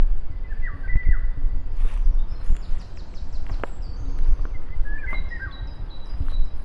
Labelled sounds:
Eurasian Golden Oriole (Oriolus oriolus)
- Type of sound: song
- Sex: male
- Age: adult
- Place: Rebigue, Haute-Garonne, Occitanie, France
- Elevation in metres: 280
- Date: 2020-04-18 12:30